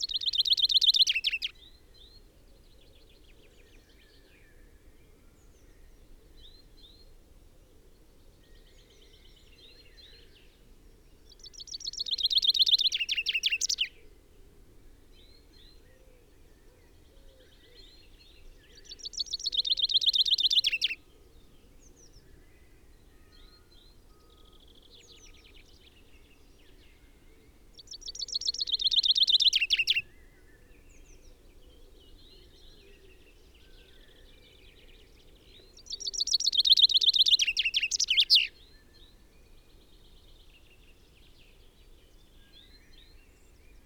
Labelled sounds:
Common Chaffinch (Fringilla coelebs)
- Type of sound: song